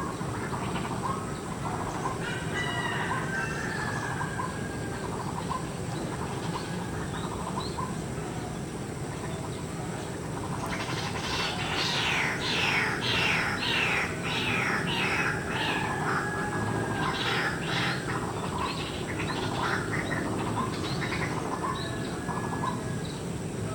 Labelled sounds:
White-breasted Waterhen (Amaurornis phoenicurus)
- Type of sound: song